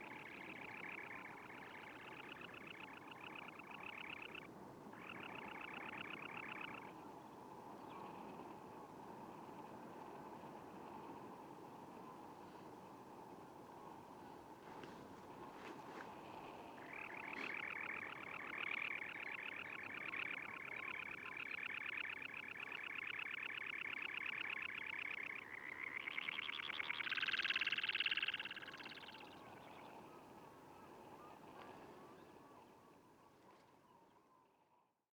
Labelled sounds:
Semipalmated Sandpiper (Calidris pusilla)
- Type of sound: song